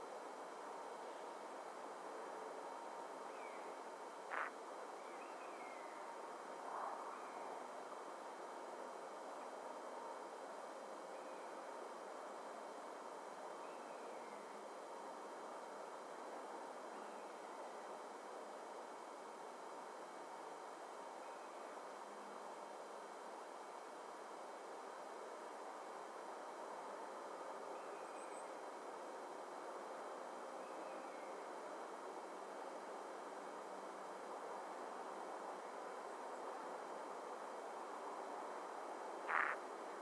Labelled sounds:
Eurasian Jay (Garrulus glandarius)
- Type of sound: call